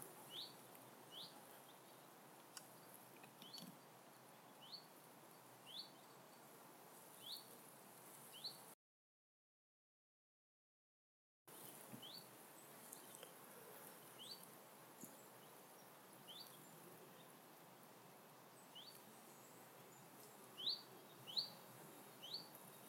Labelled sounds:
Common Chiffchaff (Phylloscopus collybita)
- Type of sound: call
- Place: Bobingen / Schwettinger -in Bayern, Germany
- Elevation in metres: 516
- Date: 2021-09-07